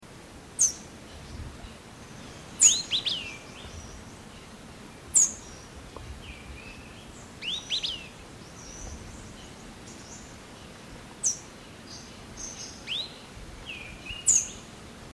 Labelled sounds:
Gilt-edged Tanager (Tangara cyanoventris)
- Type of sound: call
- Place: Boa Nova, Wet Forest, state of Bahia, Brazil
- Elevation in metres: 800
- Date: 2005-10-05 8:00